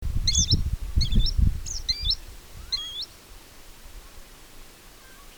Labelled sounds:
Green Sandpiper (Tringa ochropus)
- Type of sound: call
- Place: saldi pond, India
- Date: 2012-01-16